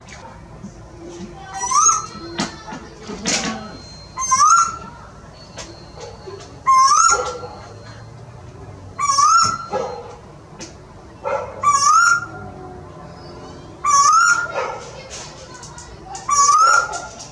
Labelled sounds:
Pacific Koel (Eudynamys orientalis)
- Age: adult
- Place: Hardie Close, MacArthur, Australian Capital Territory, Australia
- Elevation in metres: 650
- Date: 2020-10-29 16:29